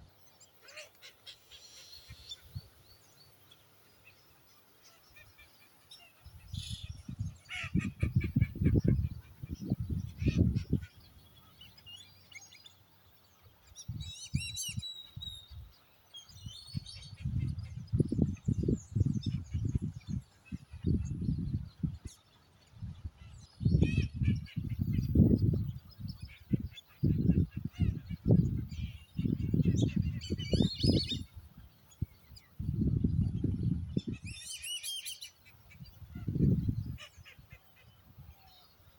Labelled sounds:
Blue-winged Teal (Spatula discors)
- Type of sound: song